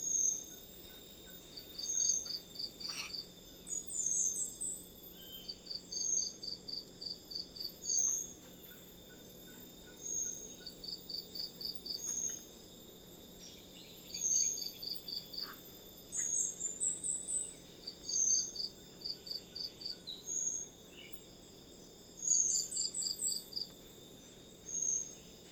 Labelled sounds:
Blue-eared Kingfisher (Alcedo meninting)
- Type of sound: call
- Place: Rifle Range Link, CCNR, Singapore
- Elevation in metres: 60
- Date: 2021-09-18 07:00